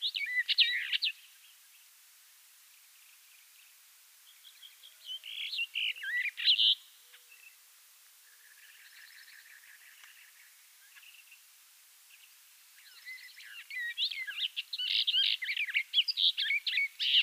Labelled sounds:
Grey Thrasher (Toxostoma cinereum)
- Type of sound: song